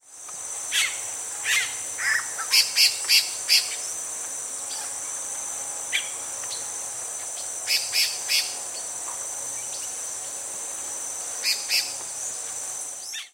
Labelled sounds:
Pale-breasted Thrush (Turdus leucomelas)
- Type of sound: call
- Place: Roura, Beauséjour, French Guiana
- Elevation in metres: 110
- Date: 2019-09-10 09:00